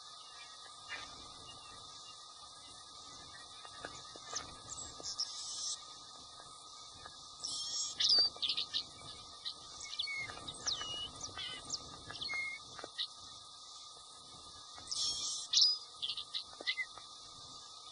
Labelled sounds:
White-browed Blackbird (Leistes superciliaris)